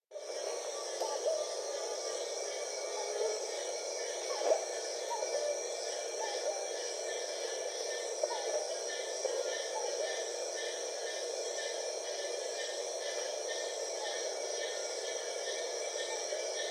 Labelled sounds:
Spix's Guan (Penelope jacquacu)
- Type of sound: call
- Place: Amazon Manu Lodge, Madre de Dios, Peru
- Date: 2009-07-22 18:00
- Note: ID certainty 100%. (Archiv. tape 543 side A track 80 seq. A)